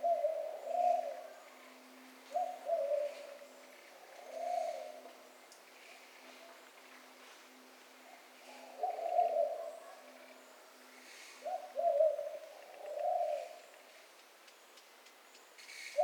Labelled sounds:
Plumbeous Pigeon (Patagioenas plumbea)